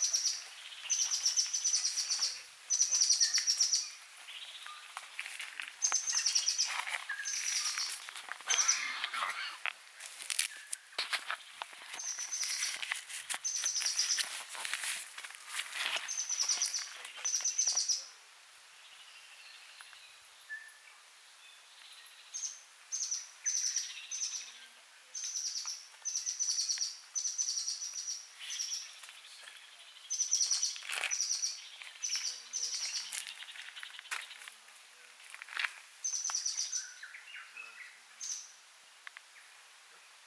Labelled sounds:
Yellowhead (Mohoua ochrocephala)
- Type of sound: call